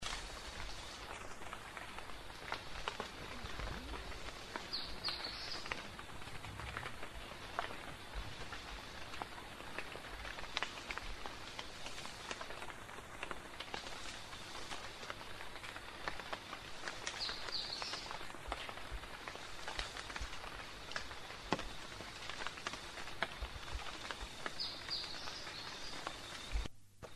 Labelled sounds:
Streak-headed Antbird (Drymophila striaticeps)
- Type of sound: song
- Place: Apa Apa forest, near Chulumani, Bolivia
- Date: 2006-04-17 11:00